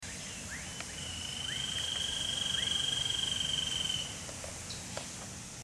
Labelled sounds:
Golden-olive Woodpecker (Colaptes rubiginosus)
- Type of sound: trill
- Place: Parque Ecológico San Lorenzo, Santa Ana, Santa Ana., El Salvador
- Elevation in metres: 600
- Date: 2014-11-25 16:30
- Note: This sound was obtained while recording a video of a Parkesia motacilla bathing in a puddle. The woodpecker was in a tree right above where we were, when it vocalized. Transformed video file to MP3